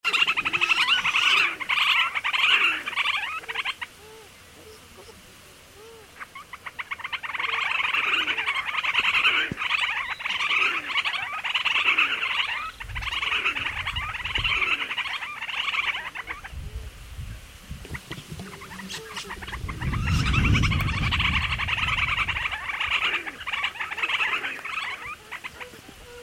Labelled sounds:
Black Crake (Zapornia flavirostra)
- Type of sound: call
- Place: Port Alfred, Western District, Eastern Cape, South Africa
- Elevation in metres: 10
- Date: 2016-02-23 09:00
- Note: Black Crakes seen and heard calling from a clump of reeds near a small pan of water in summer